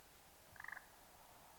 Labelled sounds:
Common Moorhen (Gallinula chloropus)
- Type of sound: call
- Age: adult
- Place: Saintes-Maries-de-la-Mer, Bouches-du-Rhône, Provence-Alpes-Côte d'Azur, France
- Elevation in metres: 0
- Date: 2020-10-18 21:50